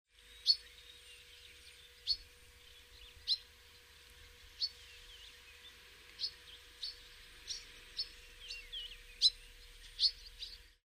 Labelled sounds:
Angolan Swallow (Hirundo angolensis)
- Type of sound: call
- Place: Murchison falls National Park, Uganda
- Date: 2022-06-16 11:00
- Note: Calls of several perched juvenile birds